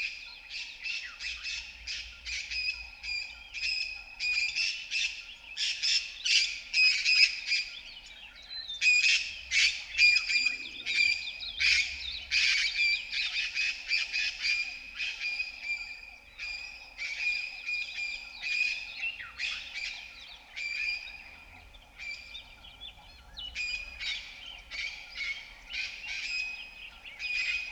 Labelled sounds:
Brown-necked Parrot (Poicephalus fuscicollis)
- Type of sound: call